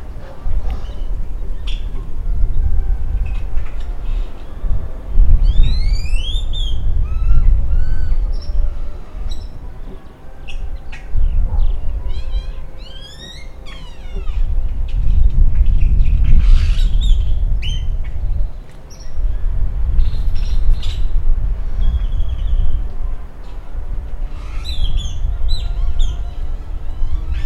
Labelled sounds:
Great-tailed Grackle (Quiscalus mexicanus)